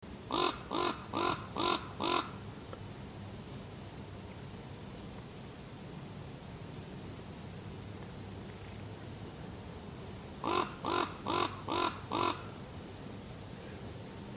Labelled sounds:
Northern Raven (Corvus corax)
- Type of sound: call
- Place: Aziory Forest Reserve, Grodna District, Hrodna Province, Belarus
- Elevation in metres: 130
- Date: 2012-03-04